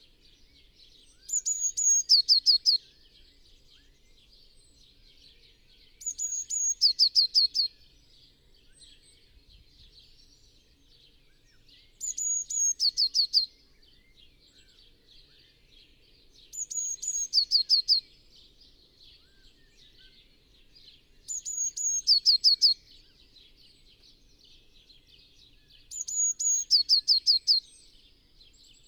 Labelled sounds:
Eurasian Blue Tit (Cyanistes caeruleus)